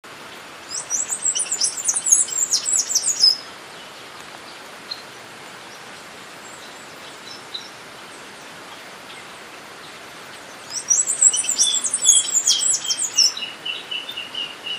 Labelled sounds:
Palm Tanager (Thraupis palmarum)
- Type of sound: song
- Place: Cristalina, Goiás, Brazil
- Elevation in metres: 1200
- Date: 2018-01-27 11:08